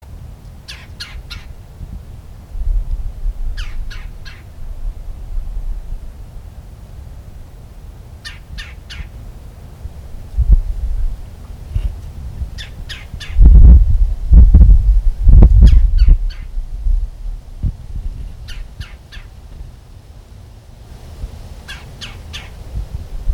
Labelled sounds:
Red-bellied Woodpecker (Melanerpes carolinus)
- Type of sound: call
- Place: Oyster Bay (near Lattingtown), Nassau, New York, United States
- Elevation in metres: 10
- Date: 2014-12-29 09:00